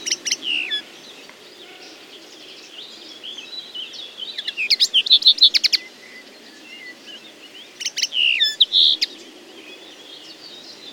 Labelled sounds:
Common Linnet (Linaria cannabina)
- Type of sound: song